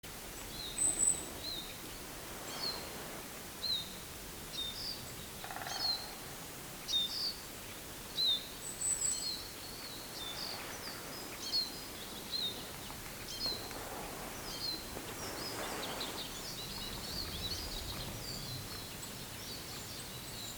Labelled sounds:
Eurasian Siskin (Spinus spinus)
- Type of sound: flight call
- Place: Volzhsky District, Mari El Republic, Russian Federation
- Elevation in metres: 80
- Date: 2015-04-05 14:30